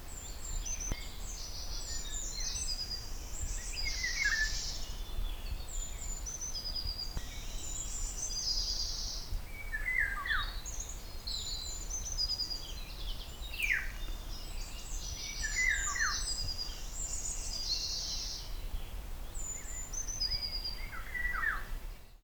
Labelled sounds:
Eurasian Golden Oriole (Oriolus oriolus)
- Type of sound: song